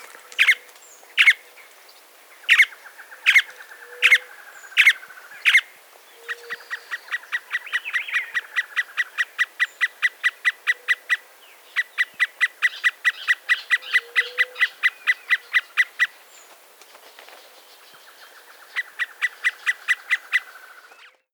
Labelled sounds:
Northern White-fringed Antwren (Formicivora intermedia)
- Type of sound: call, song
- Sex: male
- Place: Mana Dulce, Cundinamarca, Colombia
- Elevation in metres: 380
- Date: 2020-03-03 16:30